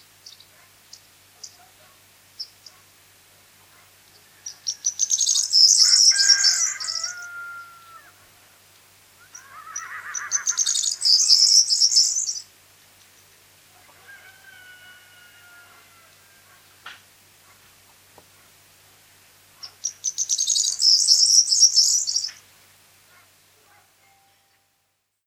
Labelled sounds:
Corn Bunting (Emberiza calandra)
- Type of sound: song